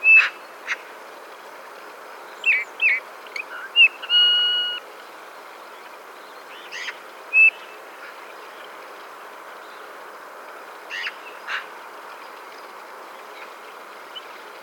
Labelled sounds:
Eurasian Bullfinch (Pyrrhula pyrrhula)